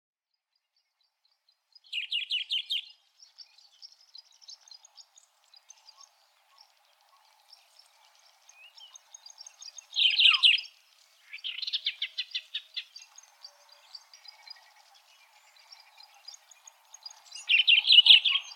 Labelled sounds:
Yellow-throated Bush Sparrow (Gymnoris superciliaris)
- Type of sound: call
- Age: adult
- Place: City of Matlosana (near Hartbeesfontein), Southern DC, North West, South Africa
- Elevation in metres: 1400
- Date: 2022-03-12 09:30
- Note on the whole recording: Calling from scattered thorn trees